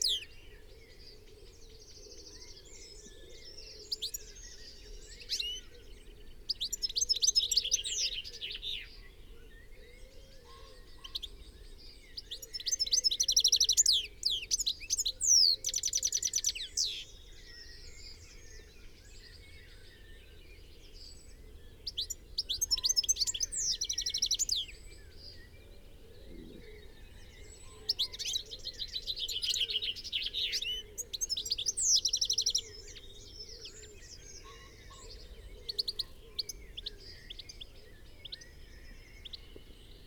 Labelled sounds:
European Goldfinch (Carduelis carduelis)
- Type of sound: call, flight call, song
- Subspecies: carduelis
- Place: Ryedale District (near West Lutton), North Yorkshire, England, United Kingdom
- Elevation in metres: 90
- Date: 2018-05-06 05:15